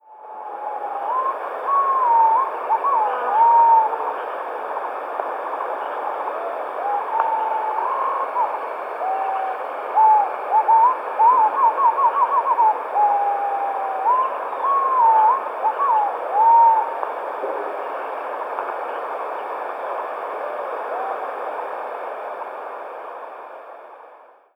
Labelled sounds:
Wedge-tailed Green Pigeon (Treron sphenurus)
- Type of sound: song
- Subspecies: sphenurus
- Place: Mae Fah Luang Arboretum (near Tambon Mae Fa Luang), Mae Fa Luang District, Chang Wat Chiang Rai, Thailand
- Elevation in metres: 1500
- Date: 2023-04-13 17:28
- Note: About 15 individuals present - several fig trees with small orange berries and other fruit available